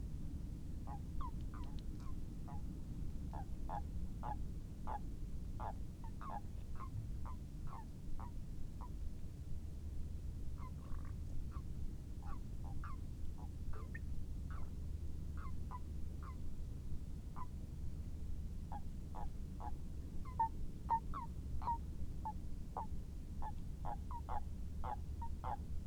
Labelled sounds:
Common Toad (Bufo bufo)
- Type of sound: advertisement call